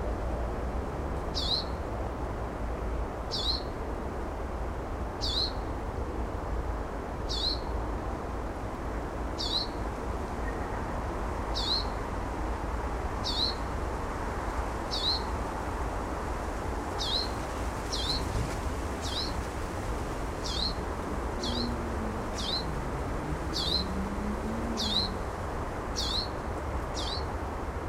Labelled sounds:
Common Rosefinch (Carpodacus erythrinus)
- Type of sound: begging call